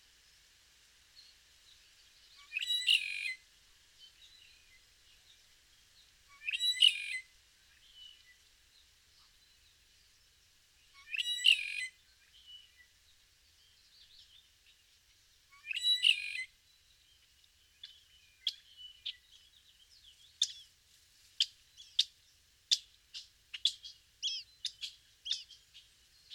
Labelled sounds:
Red-winged Blackbird (Agelaius phoeniceus)
- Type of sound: call, song
- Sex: male
- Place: Paredones, Ahome, Sinaloa, Mexico
- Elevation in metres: 0
- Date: 2020-06-23 19:30